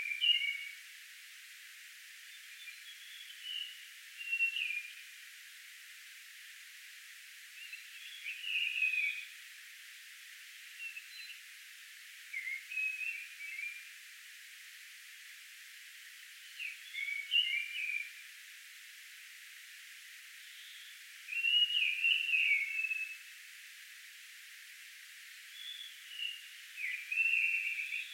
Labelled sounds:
Mistle Thrush (Turdus viscivorus)
- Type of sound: song